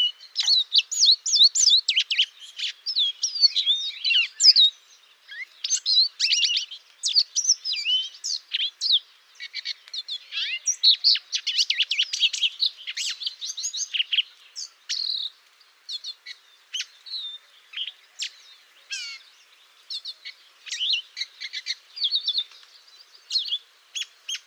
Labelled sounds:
Lesser Goldfinch (Spinus psaltria)
- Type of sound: song